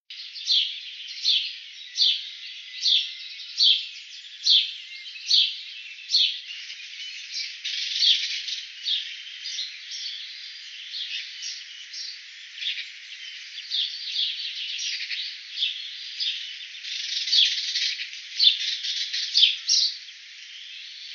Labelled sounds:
House Sparrow (Passer domesticus)
- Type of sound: call
- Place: Montardon, Pyrénées-Atlantiques, Aquitaine, France
- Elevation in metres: 200
- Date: 2012-06-15 07:00